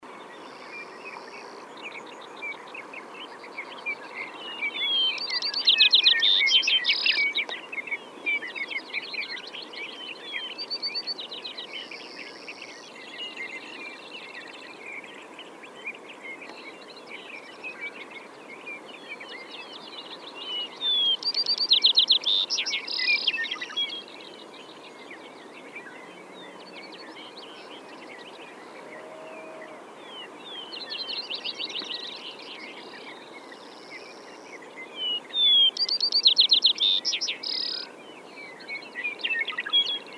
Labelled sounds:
Vesper Sparrow (Pooecetes gramineus)
- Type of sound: song
- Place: FR 74, Elko County, Nevada, United States
- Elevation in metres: 2000
- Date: 2019-06-12 05:30
- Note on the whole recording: This is almost certainly the SAME individual in XC482287 recorded the previous day from the SAME perch. The song elements used are very nearly identical and given in the same order. Since there seems to be little sharing of song elements between nearby birds, AND given the same perch, this seems highly likely to be the same bird